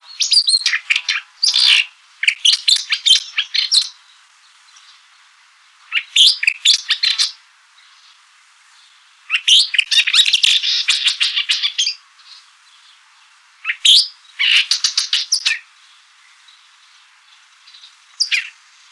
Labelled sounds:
Marsh Warbler (Acrocephalus palustris)
- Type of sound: song
- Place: Basiglio, Milan, Lombardy, Italy
- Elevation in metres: 90
- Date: 1980-07-06 15:00